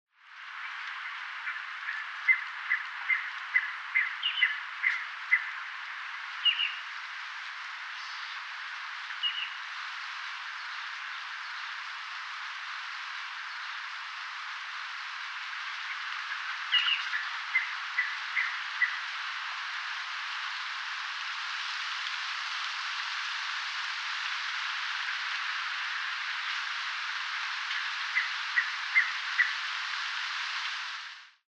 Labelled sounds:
Scaled Quail (Callipepla squamata)
- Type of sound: call
- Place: Dugout Wells, Big Bend NP, Brewster Co, Texas, United States
- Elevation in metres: 1100
- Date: 2011-06-19 18:12